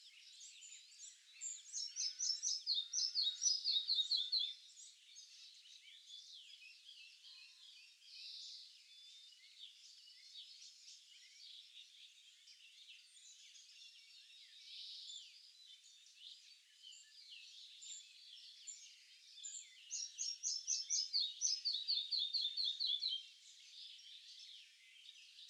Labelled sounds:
Red-breasted Flycatcher (Ficedula parva)
- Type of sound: song
- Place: Gedser, Gedser bird observatory and ringing station (GFU), Denmark
- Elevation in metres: 2
- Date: 2011-06-02 07:10